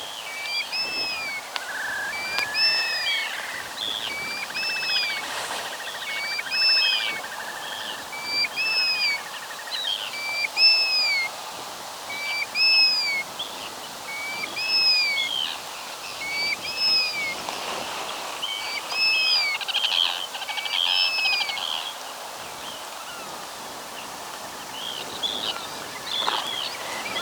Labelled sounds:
European Golden Plover (Pluvialis apricaria)
- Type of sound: song
- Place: Reykhólar, Westfjords Region, Iceland
- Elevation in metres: 10
- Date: 2018-07-18 23:00